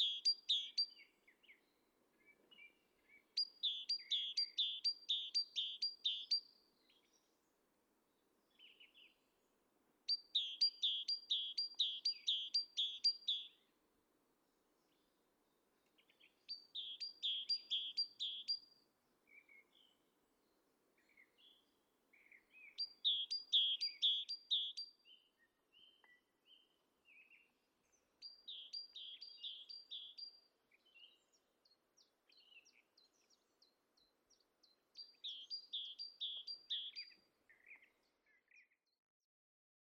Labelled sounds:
Great Tit (Parus major)
- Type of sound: song